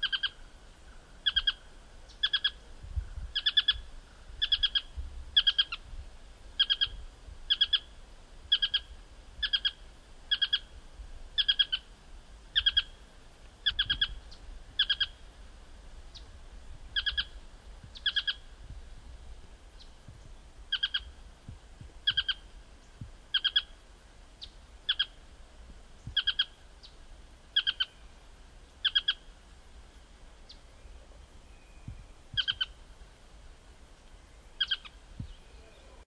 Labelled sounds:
Planalto Tapaculo (Scytalopus pachecoi)